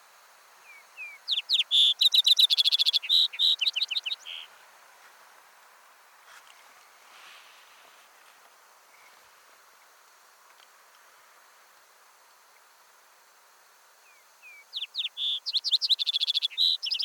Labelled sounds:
Vesper Sparrow (Pooecetes gramineus)
- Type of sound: song